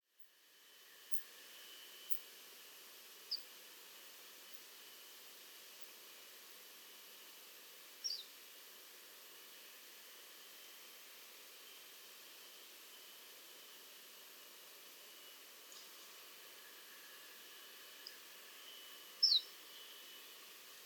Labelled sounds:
Ortolan Bunting (Emberiza hortulana)